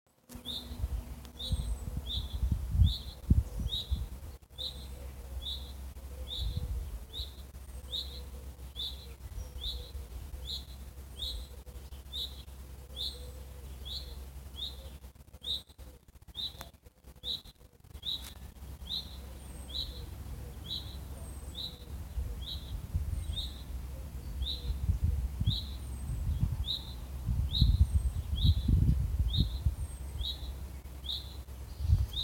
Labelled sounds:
Common Chaffinch (Fringilla coelebs)
- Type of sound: call
- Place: Zoersel, Belgium
- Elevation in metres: 0
- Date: 2020-06-16 10:30
- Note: This sound is recorded in my garden mid-june. The sound is of this bird only. This bird isn't a singing bird, I presume. Or it missed a lesson or two. It makes this peeping sound, hour after hour, day in day out. Although I didn't saw the bird in question, I believe it sits in a tree 6m above. I hope you can identiify the bird so I can appriciate his 'noice' Greets, Kris